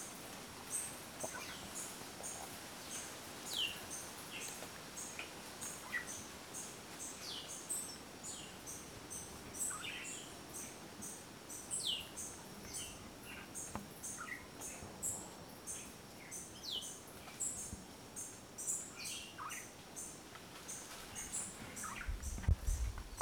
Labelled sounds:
Pearly-eyed Thrasher (Margarops fuscatus)
- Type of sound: song